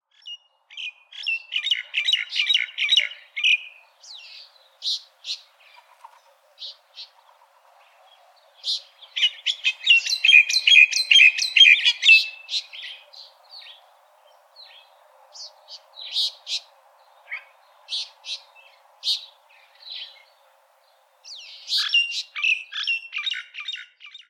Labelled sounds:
Common Myna (Acridotheres tristis)
- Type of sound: call
- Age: adult
- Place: City of Matlosana (near Klerksdorp), Southern DC, North West, South Africa
- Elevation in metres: 1300
- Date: 2021-10-09 14:30
- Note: Harsh call is Myna, softer one Mousebird. In suburbia, leafy suburb